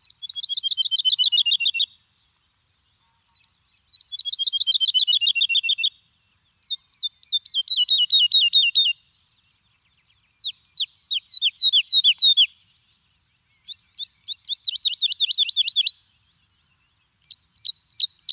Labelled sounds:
Woodlark (Lullula arborea)
- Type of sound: song